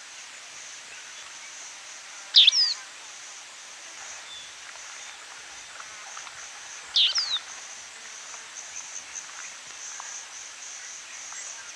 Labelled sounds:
Pearly-bellied Seedeater (Sporophila pileata)
- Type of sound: call, subsong
- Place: Divinópolis do Tocantins, Tocantins, Brazil
- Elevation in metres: 250
- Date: 2004-05-10 18:20